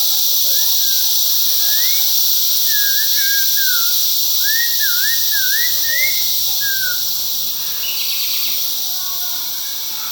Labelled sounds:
Audubon's Oriole (Icterus graduacauda)
- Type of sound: song